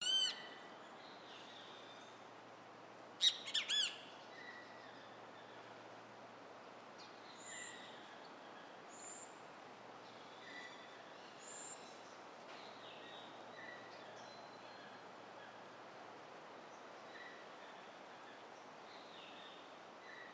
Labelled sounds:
Great Kiskadee (Pitangus sulphuratus)
- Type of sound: song
- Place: Colorado (near Roxana), Pococí, Limón Province, Costa Rica
- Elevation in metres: 10
- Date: 2023-12-31 07:00